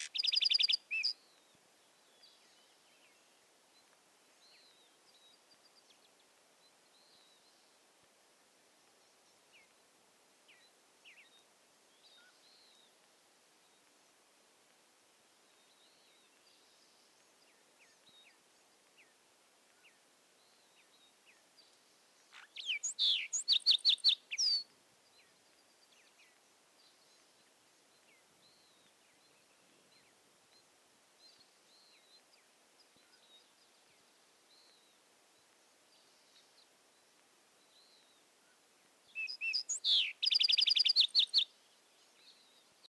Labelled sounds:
Lark Sparrow (Chondestes grammacus)
- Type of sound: song